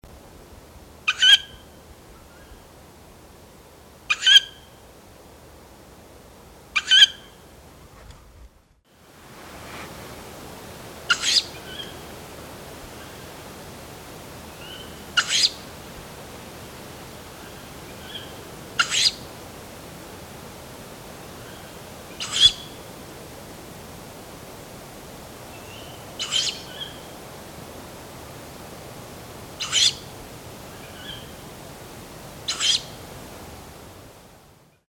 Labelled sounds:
Tawny Owl (Strix aluco)
- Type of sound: begging call
- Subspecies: aluco
- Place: Korshavn, Denmark
- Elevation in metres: 4
- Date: 2019-07-14 00:34
- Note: Clutch of three juv begging at 00:34 and 01:12 hrs